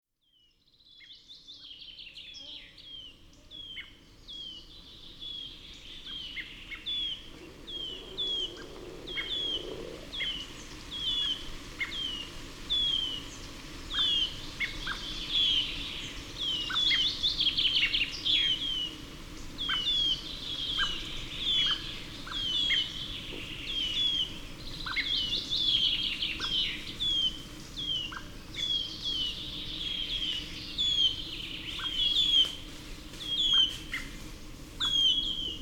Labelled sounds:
Wood Warbler (Phylloscopus sibilatrix)
- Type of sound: alarm call
- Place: Vehmaa, Vakka-Suomi, Finland
- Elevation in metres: 30
- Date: 2007-06-24 06:00
- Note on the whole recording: Fox is moving in early morning